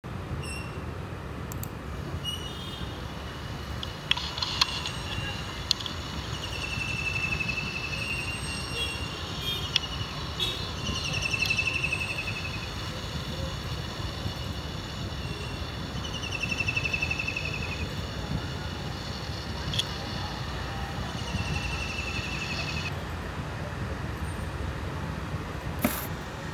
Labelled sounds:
White-throated Kingfisher (Halcyon smyrnensis)
- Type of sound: song
- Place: Aatekar Vasti, Pune, Maharashtra, India
- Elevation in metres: 750
- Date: 2018-10-04 08:30
- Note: Please Identify the bird